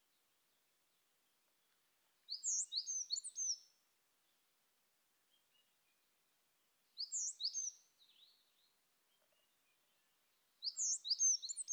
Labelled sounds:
Yellow-bellied Tit (Pardaliparus venustulus)
- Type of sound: song